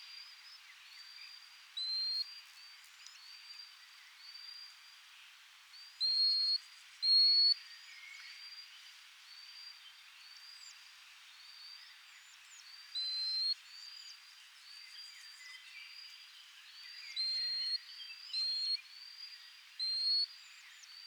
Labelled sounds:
Common Sandpiper (Actitis hypoleucos)